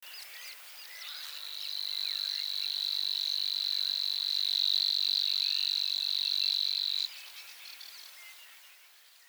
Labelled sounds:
Savi's Warbler (Locustella luscinioides)
- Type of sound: song
- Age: adult
- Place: Teerofenbrücke, Nationalpark Unteres Odertal (near Schwedt), Brandenburg, Germany
- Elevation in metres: 0
- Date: 2019-05-25 18:04
- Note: Walk down to the river Oder. The Savi's Warbler sits in high herbaceous